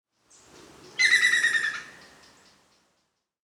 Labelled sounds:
European Green Woodpecker (Picus viridis)
- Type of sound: song
- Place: L'âne qui vole (near Cordes-sur-Ciel), Tarn, Occitanie, France
- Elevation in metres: 180
- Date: 2023-09-24 12:15